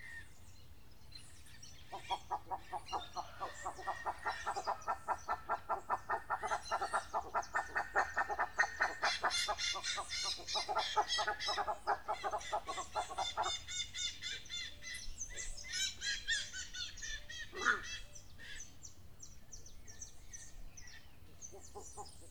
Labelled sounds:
Buff-necked Ibis (Theristicus caudatus)